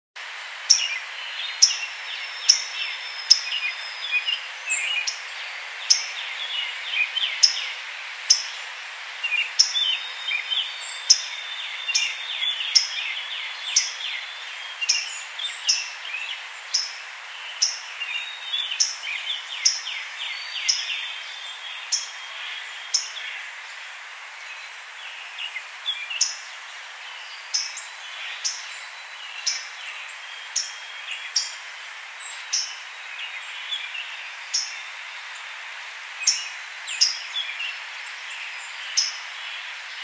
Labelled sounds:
Northern Waterthrush (Parkesia noveboracensis)
- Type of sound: call
- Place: Labagh Woods Cook County, Illinois, United States
- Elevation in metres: 180
- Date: 2016-05-02 6:59